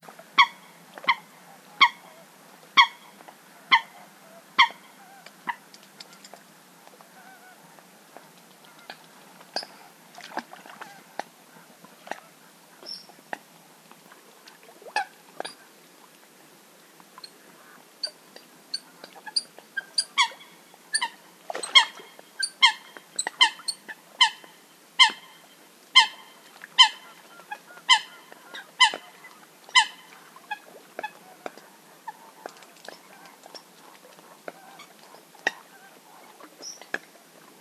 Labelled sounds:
Eurasian Coot (Fulica atra)
- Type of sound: call
- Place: La Puebla del Río, Sevilla, Andalucía, Spain
- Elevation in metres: 20
- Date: 2016-02-03 01:30